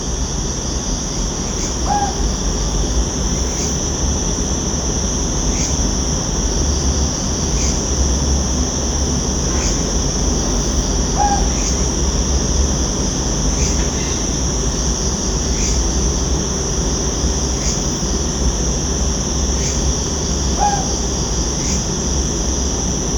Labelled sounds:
Sunda Scops Owl (Otus lempiji)
- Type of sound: song
- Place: Mount Faber Park, Singapore
- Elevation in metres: 100
- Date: 2020-11-24 21:00